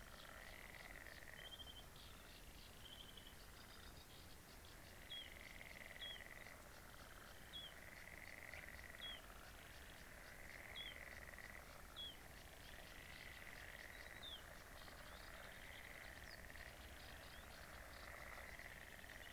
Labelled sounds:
Baillon's Crake (Zapornia pusilla)
- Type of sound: song